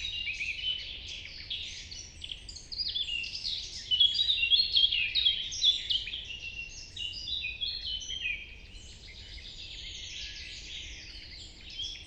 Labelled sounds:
Eurasian Blackcap (Sylvia atricapilla)
- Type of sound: song